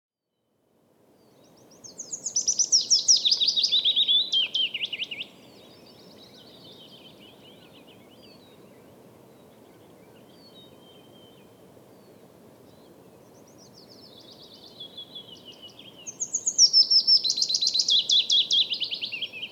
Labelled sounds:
Willow Warbler (Phylloscopus trochilus)
- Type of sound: song
- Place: Älvdalen Municipality, Dalarna County, Sweden
- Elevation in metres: 700
- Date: 2022-05-29 00:30